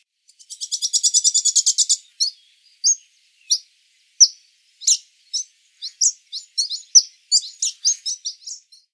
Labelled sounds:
Pin-tailed Whydah (Vidua macroura)
- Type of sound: call
- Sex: male
- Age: adult
- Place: Maquassi Hills Local Municipality, Southern DC, North West, South Africa
- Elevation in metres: 1400
- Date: 2020-03-22 07:30
- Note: Chasing females around